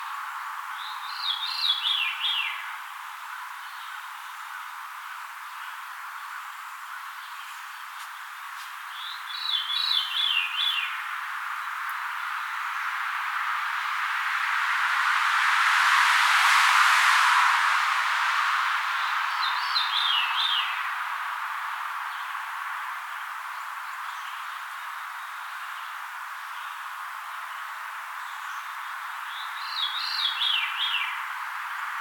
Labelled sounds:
Veery (Catharus fuscescens)
- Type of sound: song
- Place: Adirondack Mountains (near Wilmington), Essex County, New York, United States
- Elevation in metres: 300
- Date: 2021-06-30 08:00